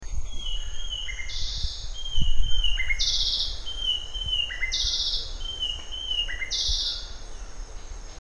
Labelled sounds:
Bay Wren (Cantorchilus nigricapillus)
- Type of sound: song
- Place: El canon del Rio Claro, Antioquia, Colombia
- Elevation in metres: 600
- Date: 2008-02-04 08:15